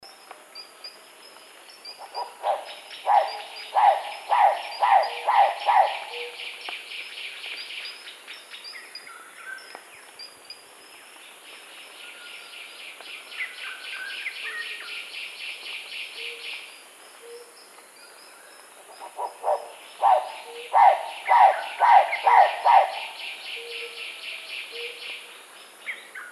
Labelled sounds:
Hartlaub's Turaco (Tauraco hartlaubi)
- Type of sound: song
- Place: Taita Hills, Ngangao Forest, Kenya
- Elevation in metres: 1800
- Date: 2018-12-02 06:09